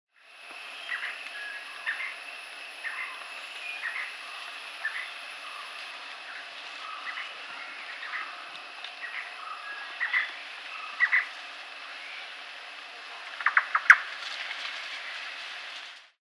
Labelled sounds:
Red Spurfowl (Galloperdix spadicea)
- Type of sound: call
- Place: Idamalayer Dam Road, Idukki County, Kerala, India
- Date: 2017-04-10 8:30